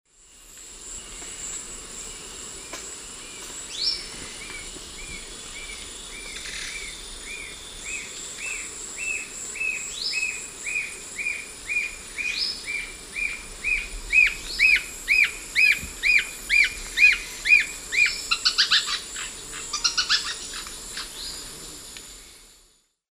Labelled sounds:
Brown Nunlet (Nonnula brunnea)
- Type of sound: call, song
- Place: Orellana: 'Yuturi Lodge', s-bank Río Napo, Ecuador
- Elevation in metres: 220
- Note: Moore et al. 2013: Bird Sounds of Ecuador DVD Agitated bird